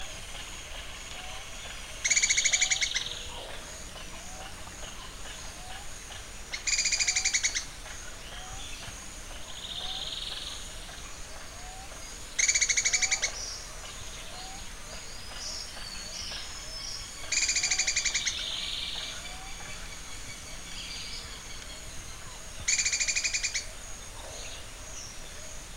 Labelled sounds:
Pale-eyed Pygmy Tyrant (Atalotriccus pilaris)
- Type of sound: ID certainty 90%. (Archiv. tape 177 side A track 37 seq. A)